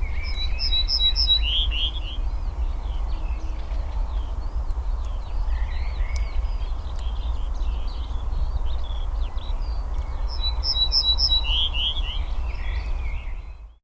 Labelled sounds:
Ortolan Bunting (Emberiza hortulana)
- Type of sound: song